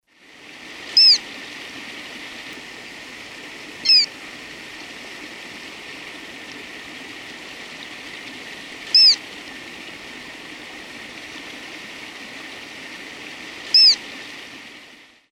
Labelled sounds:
Many-striped Canastero (Asthenes flammulata)
- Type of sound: call
- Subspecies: flammulata
- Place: Azuay: Cajas NP (high), Ecuador
- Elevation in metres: 3800